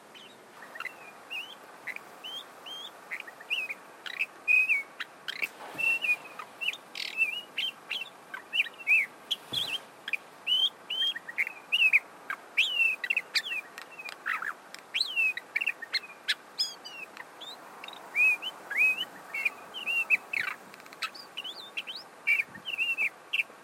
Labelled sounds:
Ant-eating Chat (Myrmecocichla formicivora)
- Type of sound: song
- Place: Port Alfred, Western District, Eastern Cape, South Africa
- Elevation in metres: 260
- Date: 2018-06-02 13:30
- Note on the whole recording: Bird seen calling from a fence pole in short grassland in early winter